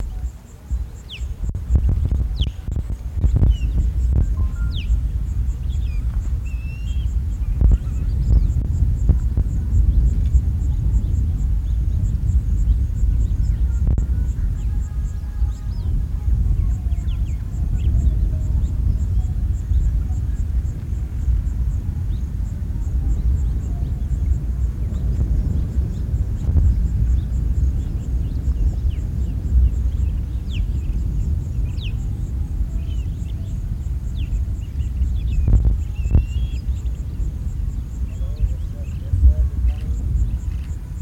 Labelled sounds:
Western Osprey (Pandion haliaetus)
- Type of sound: call, flight call
- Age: adult
- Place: Mambakkam, Kanchipuram, Tamil Nadu, India
- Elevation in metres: 20
- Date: 2020-10-26 09:30